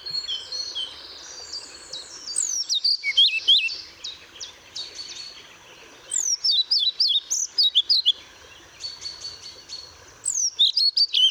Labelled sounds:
European Pied Flycatcher (Ficedula hypoleuca)
- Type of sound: song